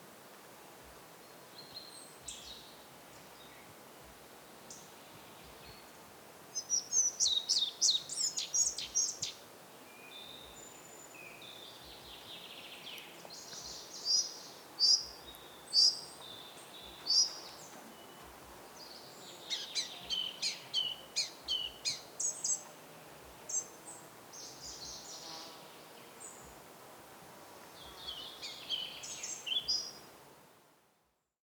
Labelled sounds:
Semicollared Flycatcher (Ficedula semitorquata)